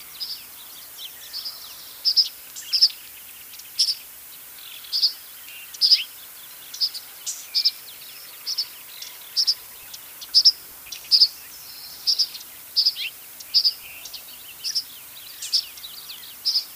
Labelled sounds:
Tree Swallow (Tachycineta bicolor)
- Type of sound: flight call